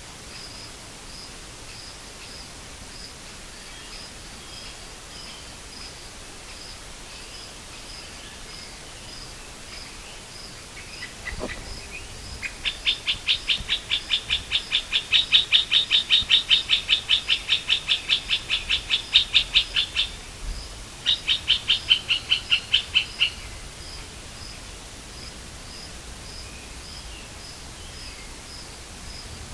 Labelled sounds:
Middle Spotted Woodpecker (Dendrocoptes medius)
- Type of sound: call